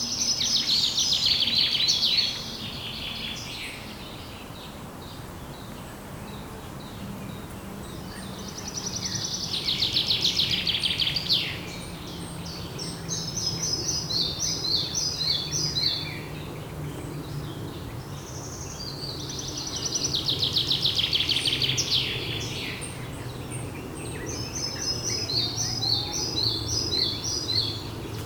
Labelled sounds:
Red-breasted Flycatcher (Ficedula parva)
- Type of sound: song